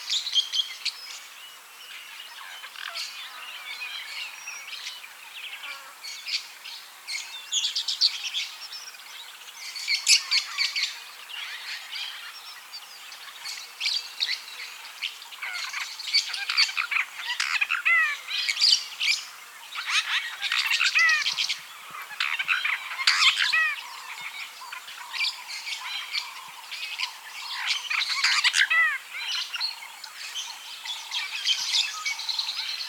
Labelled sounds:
Ashy Starling (Lamprotornis unicolor)
- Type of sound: song